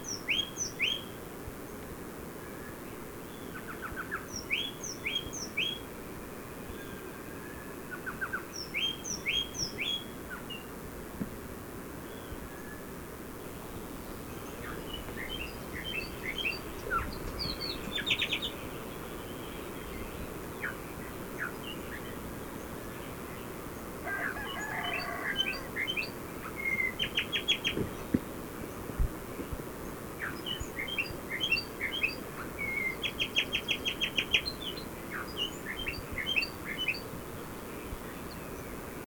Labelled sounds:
Sepia-brown Wren (Cinnycerthia olivascens)
- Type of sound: song
- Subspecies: olivascens
- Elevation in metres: 2100
- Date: 1990-09-03 07:00